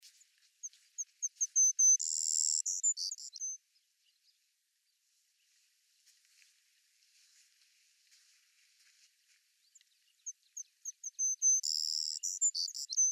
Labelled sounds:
Savannah Sparrow (Passerculus sandwichensis)
- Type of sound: song
- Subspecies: atratus
- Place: Guásimas, Guaymas, Sonora, Mexico
- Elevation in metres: 0
- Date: 2018-05-08 10:28
- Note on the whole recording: singing from 4 or 5 perches, 0.5 to 1 m up, also about 2:30 to 4:00 from 2 m up on top of the door of my car, which I had left open; also about 3 m up on top of an isolated small mangrove; La Piedra area; interval altered briefly at 1:06; individual no 1 recorded here, the 2nd recording (the other is XC449262); Large-billed (atratus)